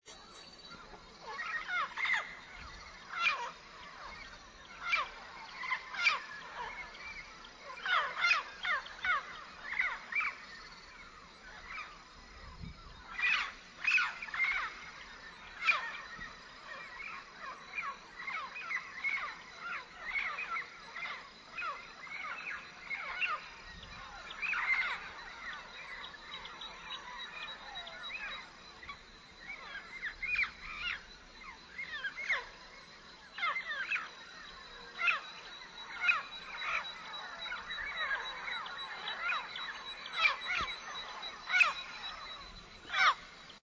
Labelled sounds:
Turquoise-fronted Amazon (Amazona aestiva)
- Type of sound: call
- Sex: female, male
- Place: Parque Nacional Chaco, Sargento Cabral Department, Chaco Province, Argentina
- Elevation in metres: 80
- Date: 1998-08-22 07:00
- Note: Calls of flying parrot pairs at sunrise. The parrots were abundant, sometimes reaching hundreds of pairs